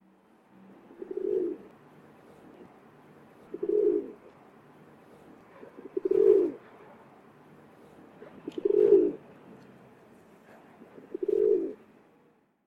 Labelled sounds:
Rock Dove (Columba livia)
- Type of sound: song
- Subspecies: domestica
- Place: Sélestat, Bas-Rhin, Alsace, France
- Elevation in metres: 180
- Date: 2015-04-08 13:39